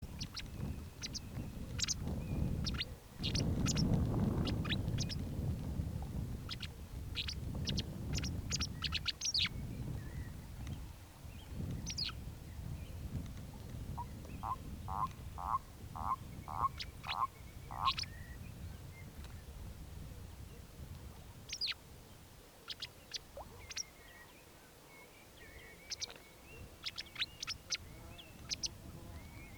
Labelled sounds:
White Wagtail (Motacilla alba)
- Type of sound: call, song
- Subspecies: alba
- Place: Petropavlovo, Kilemarskiy Rayon, Respublika Mariy El, Russian Federation
- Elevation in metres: 80
- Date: 2019-05-04 04:00